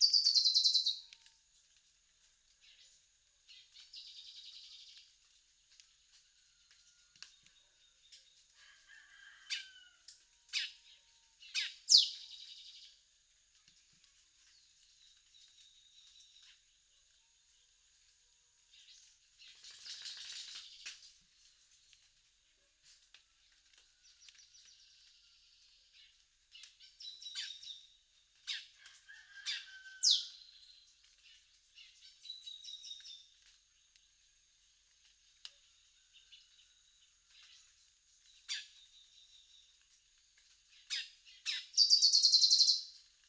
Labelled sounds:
White-throated Towhee (Melozone albicollis)
- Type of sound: song